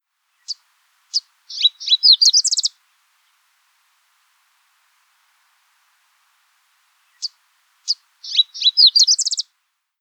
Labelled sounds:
White-bellied Sunbird (Cinnyris talatala)
- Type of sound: song
- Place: Klerksdorp, Southern DC, North West, South Africa
- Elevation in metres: 1400
- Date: 2019-09-06 15:30
- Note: Bird calling from tree next to road